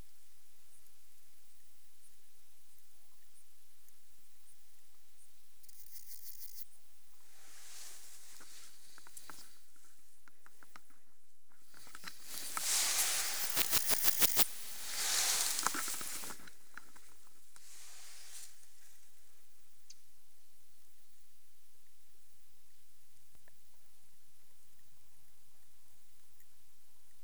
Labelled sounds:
Panaitoliko Greek Bush-cricket (Parnassiana panaetolikon)
- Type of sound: calling song